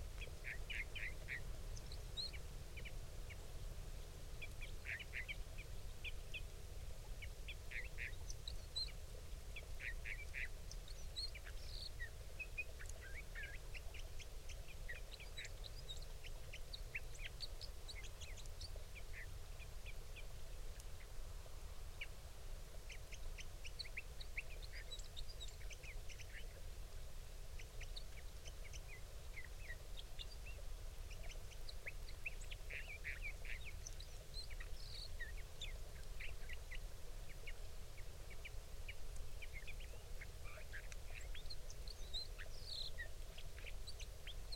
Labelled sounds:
Red Crossbill (Loxia curvirostra)